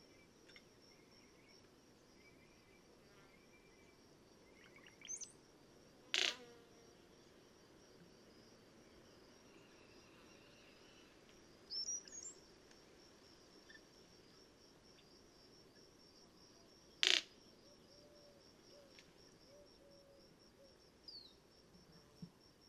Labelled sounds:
Greater Roadrunner (Geococcyx californianus)
- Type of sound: bill rattle